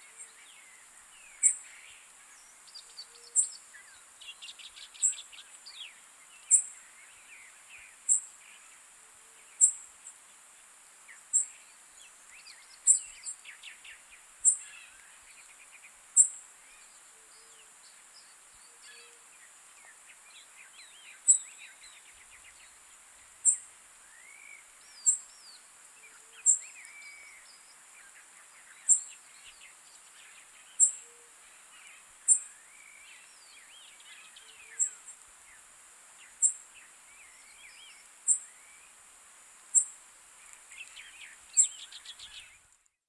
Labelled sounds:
Buff-bridled Inca Finch (Incaspiza laeta)
- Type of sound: call